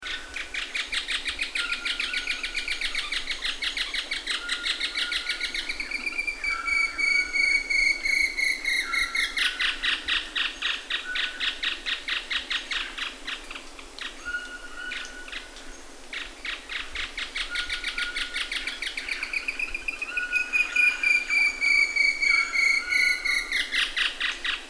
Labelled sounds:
Long-tailed Woodcreeper (Deconychura longicauda)
- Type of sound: song
- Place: Rebio do Gurupi, Brazil
- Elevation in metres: 40
- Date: 2017-12-10 08:30